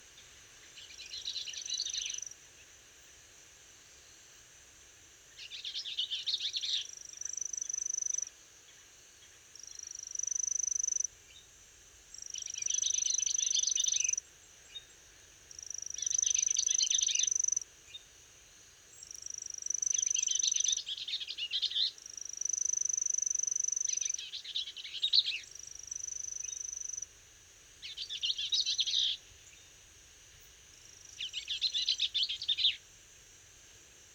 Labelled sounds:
Bell's Vireo (Vireo bellii)
- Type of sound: song
- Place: ASHRAM PUERTO ESCONDIDO, El Tomatal Santa María Colotepec, Oaxaca, Mexico
- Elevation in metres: 10
- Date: 2021-10-04 07:30